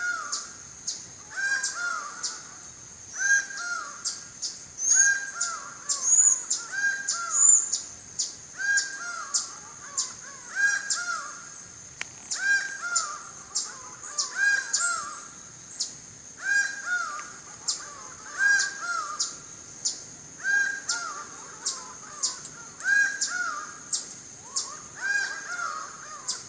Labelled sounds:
Laughing Falcon (Herpetotheres cachinnans)
- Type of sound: song